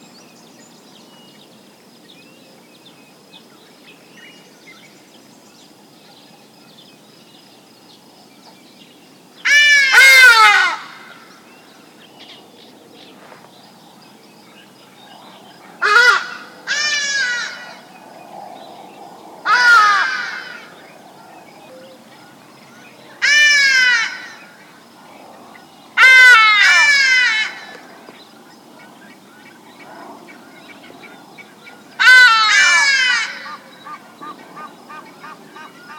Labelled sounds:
Hadada Ibis (Bostrychia hagedash)
- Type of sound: call